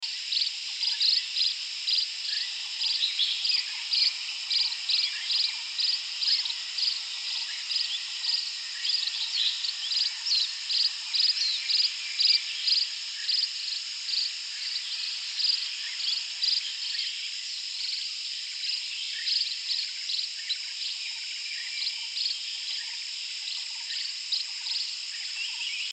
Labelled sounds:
White-bellied Munia (Lonchura leucogastra)
- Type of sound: call
- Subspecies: leucogastra
- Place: Bukit Fraser, border of Pahang and Selangor, Malaysia
- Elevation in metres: 1200
- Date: 2016-08-31 11:27